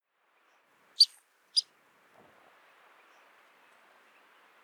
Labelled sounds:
Red Phalarope (Phalaropus fulicarius)
- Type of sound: alarm call, call, flight call
- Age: juvenile
- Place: Marais du Cotentin et du Bessin - Territoire Natural Regional Park (near Sainte-Marie-du-Mont), Manche, Normandie, France
- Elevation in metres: 10
- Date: 2018-09-30 09:00